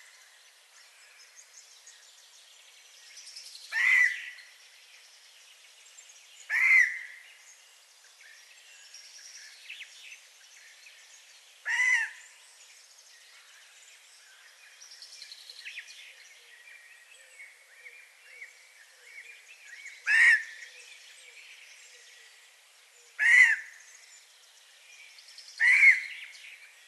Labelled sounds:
Greater Spotted Eagle (Clanga clanga)
- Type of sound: call